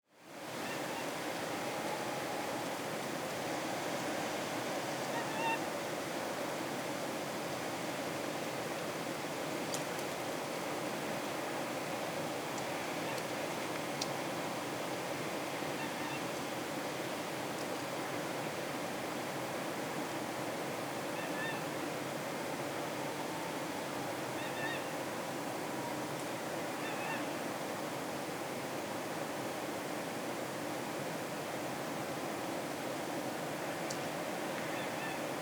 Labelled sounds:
Eurasian Coot (Fulica atra)
- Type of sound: nocturnal flight call
- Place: Cordes-sur-Ciel, Tarn, Occitanie, France
- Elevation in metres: 280
- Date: 2022-04-01 01:55
- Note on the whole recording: High-pass filtered. d100 + mono clippy em172